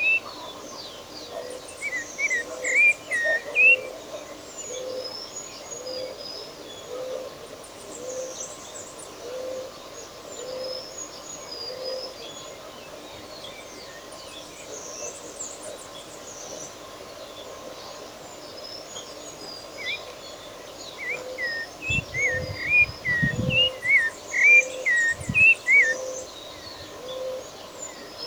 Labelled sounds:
Rufous-bellied Thrush (Turdus rufiventris)
- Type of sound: song